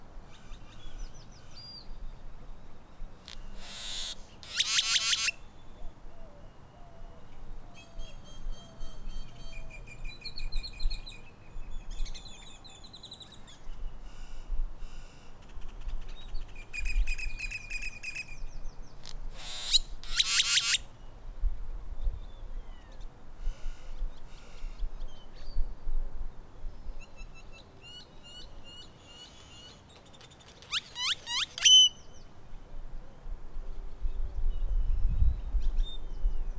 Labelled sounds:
Great-tailed Grackle (Quiscalus mexicanus)
- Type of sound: song
- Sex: male
- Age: adult
- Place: Christopher Columbus Park, Pima County, Arizona, United States
- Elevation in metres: 700
- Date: 2019-04-17 07:30
- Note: Recorded in an urban wetlands park